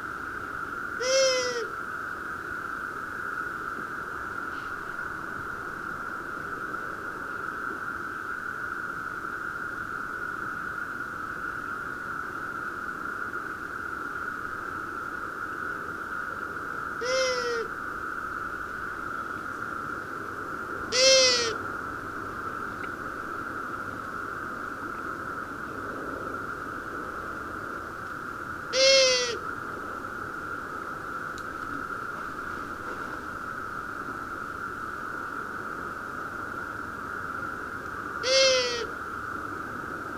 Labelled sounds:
Long-eared Owl (Asio otus)